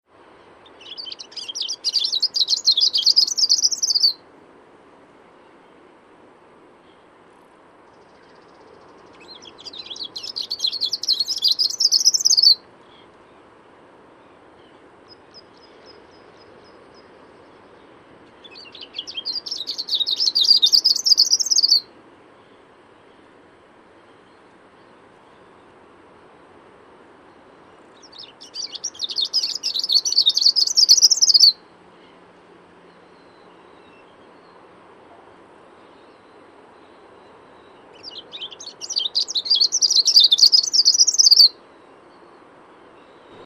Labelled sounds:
Cape Grassbird (Sphenoeacus afer)
- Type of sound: song
- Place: Cape Point, South Africa
- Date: 2006-12-27